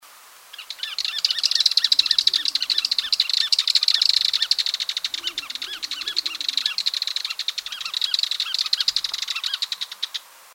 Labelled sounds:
Great Spinetail (Synallaxis hypochondriaca)
- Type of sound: song
- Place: NW of San Marcos, Cajamarca, Peru
- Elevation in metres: 2500
- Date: 2002-10-06 14:00
- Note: From pair